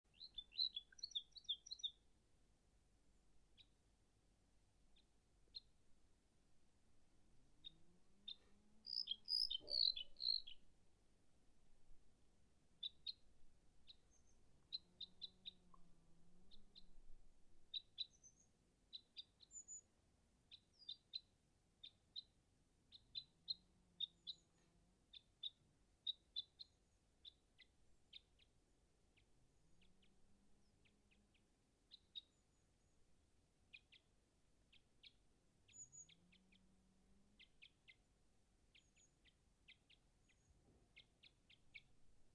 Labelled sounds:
Red Crossbill (Loxia curvirostra)
- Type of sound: call, song
- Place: Alins, Lleida, Catalunya, Spain
- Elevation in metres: 1500
- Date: 2018-12-28 10:30